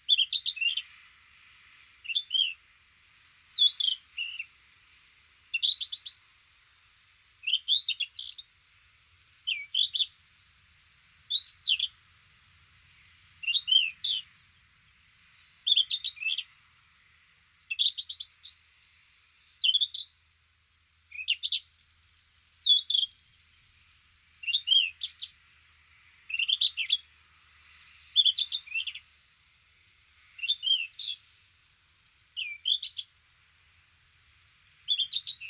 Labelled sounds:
Rufous-tailed Scrub Robin (Cercotrichas galactotes)
- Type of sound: song